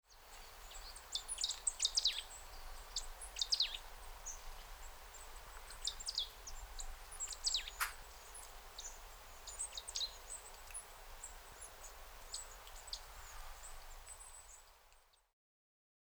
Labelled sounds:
Marsh Tit (Poecile palustris)
- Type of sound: call
- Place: Gmina Lipowiec Kościelny, mławski, mazowieckie, Poland
- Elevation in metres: 160
- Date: 2017-02-01 11:00